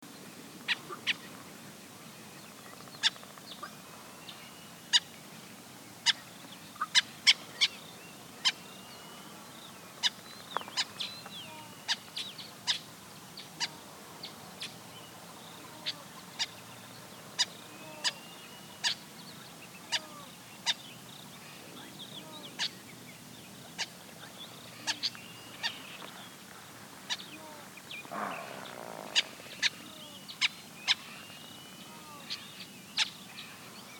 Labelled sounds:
White-browed Sparrow-Weaver (Plocepasser mahali)
- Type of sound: call
- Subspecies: mahali
- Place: Benfontijn Gamereserve, Lejweleputswa, Free State, South Africa
- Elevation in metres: 1200
- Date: 2013-02-01
- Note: Also Blue Wildebeest in the background